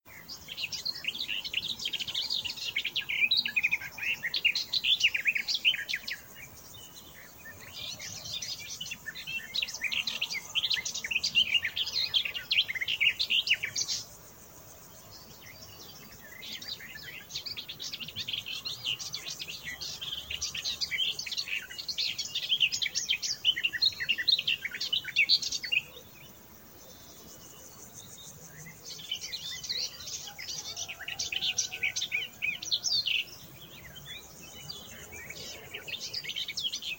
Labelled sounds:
Garden Warbler (Sylvia borin)
- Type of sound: song
- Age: adult
- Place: Ludwigsburg (near Schwieberdingen), Stuttgart, Baden-Württemberg, Germany
- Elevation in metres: 280
- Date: 2021-07-12 08:00
- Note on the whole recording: 2nd male